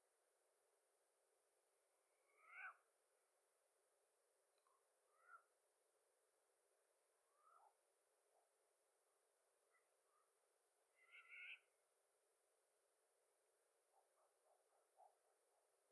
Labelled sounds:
Short-eared Owl (Asio flammeus)
- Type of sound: call